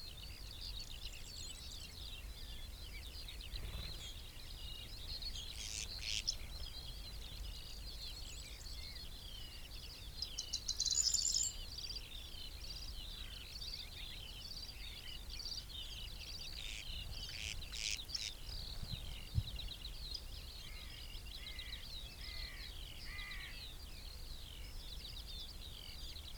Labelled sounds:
Corn Bunting (Emberiza calandra)